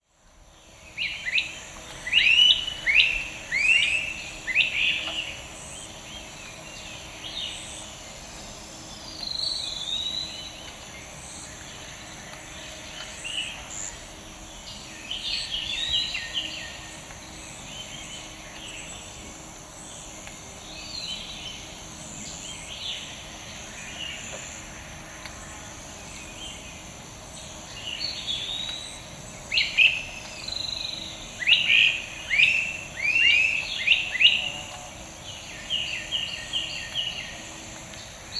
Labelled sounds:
Great Crested Flycatcher (Myiarchus crinitus)
- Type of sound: call, song
- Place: Skidaway Island, Chatham County, GA USA, United States
- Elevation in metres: 0
- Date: 2019-06-16 08:00
- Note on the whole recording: Some background noise had to be left in. An extremely challenging file to work with. Bird in a maritime forest on a coastal (interior barrier) island